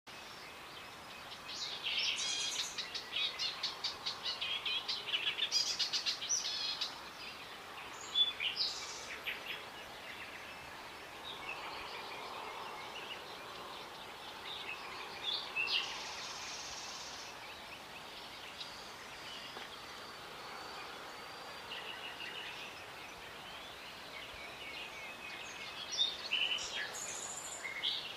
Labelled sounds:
Western Olivaceous Warbler (Iduna opaca)
- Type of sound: song
- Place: corredor verde del guadiamar, sevilla, andalucía, Spain
- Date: 2015-05-29